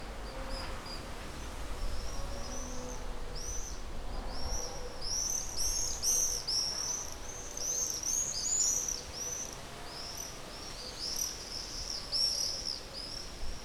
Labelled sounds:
Common Swift (Apus apus)
- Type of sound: flight call
- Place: Gmina Święciechowa (near Święciechowa), leszczyński, Wielkopolskie, Poland
- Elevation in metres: 110
- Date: 2020-07-10 19:22
- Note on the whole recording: Recording modifications: No edits. ZOOM H1n